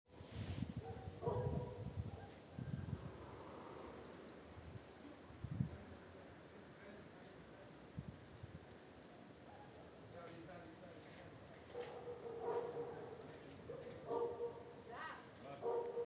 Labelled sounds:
European Robin (Erithacus rubecula)
- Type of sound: call
- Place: San Giovanni in Fiore, Provincia di Cosenza, Calabria, Italy
- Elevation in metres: 1100
- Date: 2024-02-07 20:04